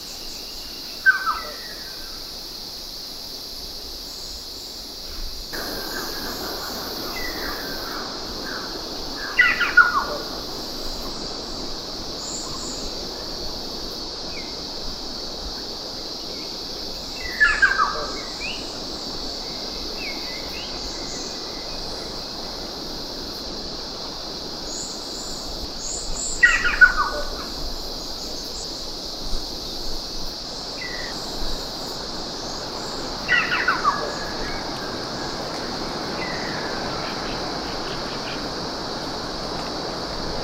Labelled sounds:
Giant Coua (Coua gigas)
- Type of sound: song